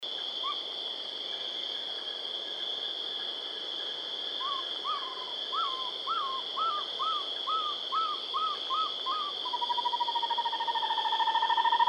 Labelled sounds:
Asian Barred Owlet (Glaucidium cuculoides)
- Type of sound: song
- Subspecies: deignani
- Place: Cát Tiên National Park, Tân Phú, Dong Nai, Vietnam
- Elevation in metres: 140
- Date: 2014-03-14 05:24
- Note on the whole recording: Same bird as XC200666